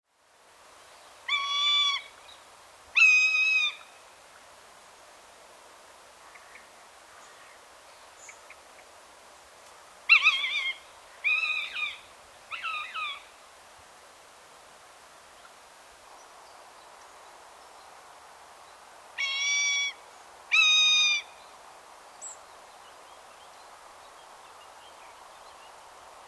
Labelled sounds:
Common Buzzard (Buteo buteo)
- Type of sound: call
- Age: juvenile
- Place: Waalsdorpervlakte, Meijendel, Wassenaar, ZH, Netherlands
- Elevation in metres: 2
- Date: 2011-07-20 08:25
- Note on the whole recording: (Begging) calls of two fledgelings. At te second series one moves to the same tree as the other. Minimum recording distance ca 25m. [52.115, 4.334]